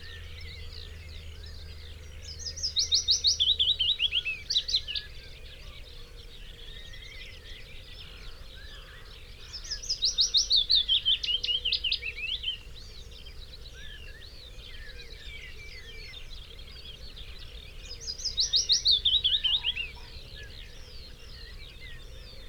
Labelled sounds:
Willow Warbler (Phylloscopus trochilus)
- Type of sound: song